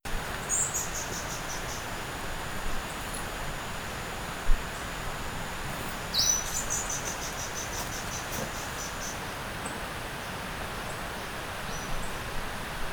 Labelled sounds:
White-shouldered Tanager (Loriotus luctuosus)
- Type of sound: call
- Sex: male
- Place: San Francisco Nature Reserve, Torti, Panama
- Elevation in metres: 320
- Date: 2017-10-11 10:43
- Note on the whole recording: Male White-shouldered Tanager was calling and foraging about 7 m above me in trees along the edge of a creek. Recording was noise-reduced (to minimize sounds from the creek) and then normalized to -6 dB